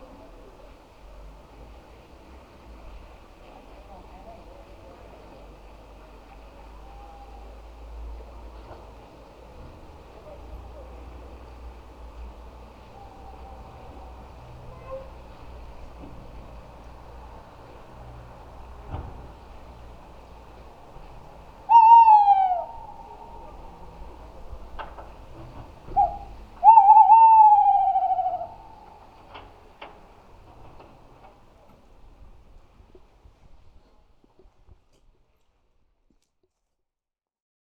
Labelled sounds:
Tawny Owl (Strix aluco)
- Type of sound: song